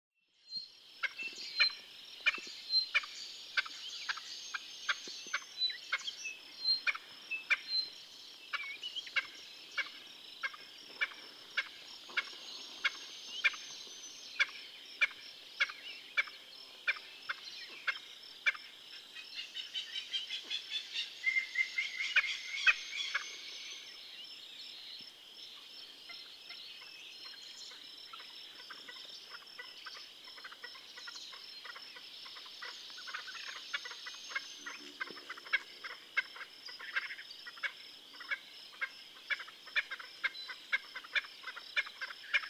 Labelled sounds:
Hildebrandt's Spurfowl (Pternistis hildebrandti)
- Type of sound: call
- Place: Plains around Chelinda, Nyika NP, Malawi
- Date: 2017-12-10 17:15